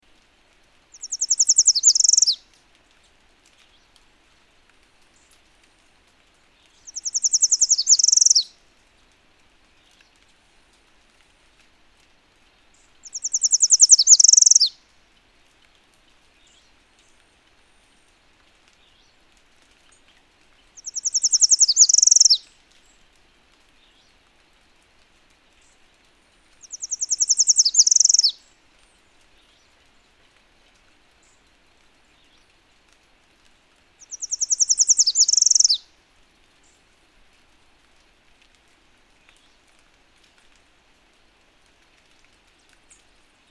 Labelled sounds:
Tropical Parula (Setophaga pitiayumi)
- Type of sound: song
- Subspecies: alarum
- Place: La Sofia road, Sucumbios, Ecuador
- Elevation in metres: 1650
- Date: 2011-09-02 10:10